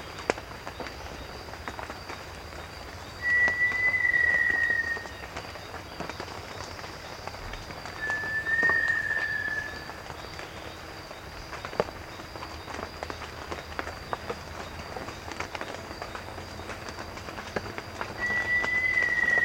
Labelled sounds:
Little Tinamou (Crypturellus soui)
- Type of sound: song